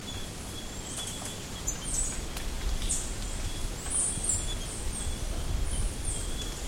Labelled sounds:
Golden Tanager (Tangara arthus)
- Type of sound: flight call
- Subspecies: arthus
- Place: Los Salias, Miranda, Venezuela
- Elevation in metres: 1700
- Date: 2011-06-24 07:00